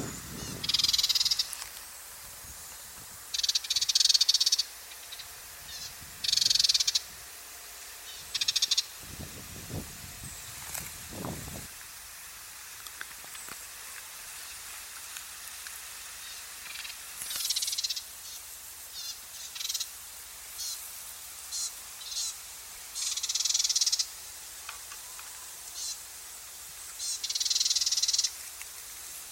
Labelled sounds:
Melodious Warbler (Hippolais polyglotta)
- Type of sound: begging call